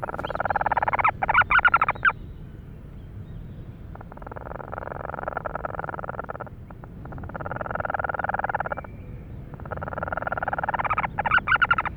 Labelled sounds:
Cape Verde Storm Petrel (Hydrobates jabejabe)
- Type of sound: song
- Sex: male
- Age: adult
- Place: Higher ground in the northeastern part of Raso, Cape Verde
- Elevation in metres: 60
- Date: 2007-03-23 00:21
- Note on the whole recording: Purring calls of a male in its burrow, each ending with a chatter. Cycles of 10, 12, 12, 19 and 16 seconds. Sound Approach 070323.MR.002113